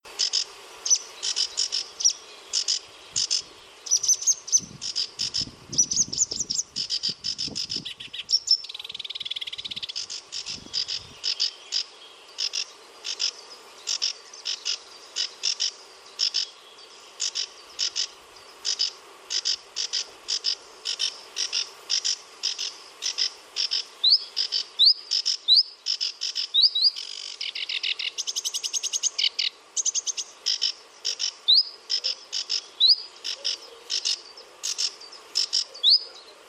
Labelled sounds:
Sedge Warbler (Acrocephalus schoenobaenus)
- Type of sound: song
- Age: adult
- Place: Arrondissement de Lannion (near Pleumeur-Gautier), Côtes-d'Armor, Brittany, France
- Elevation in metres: 70
- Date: 2021-06-16 10:30